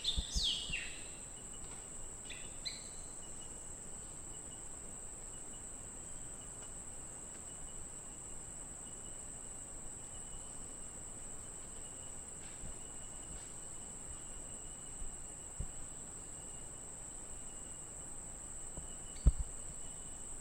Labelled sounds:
Giant Sunbird (Dreptes thomensis)
- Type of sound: song